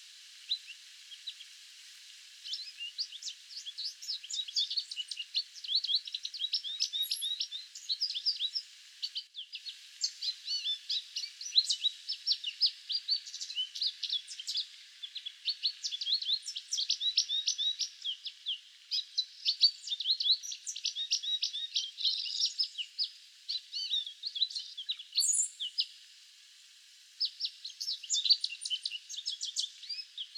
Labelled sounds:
American Goldfinch (Spinus tristis)
- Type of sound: song